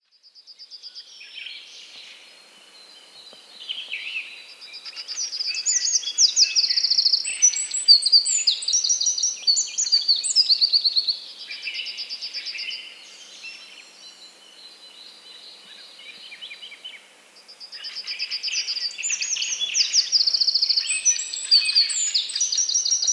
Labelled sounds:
Eurasian Wren (Troglodytes troglodytes)
- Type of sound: song
- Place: Ruotila, Kouvola, Kymenlaakso, Finland
- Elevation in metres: 40
- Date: 2018-04-27 05:45